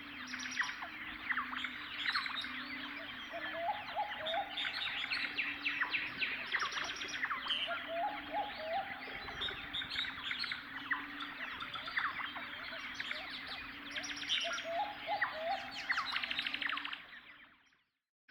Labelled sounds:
Bar-shouldered Dove (Geopelia humeralis)
- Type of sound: call